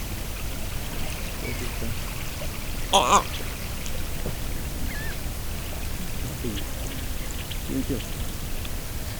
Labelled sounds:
Reddish Egret (Egretta rufescens)
- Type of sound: call
- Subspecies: dickeyi
- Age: adult
- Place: Topolobampo, Ahome, Sinaloa, Mexico
- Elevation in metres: 40
- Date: 2020-07-03 07:00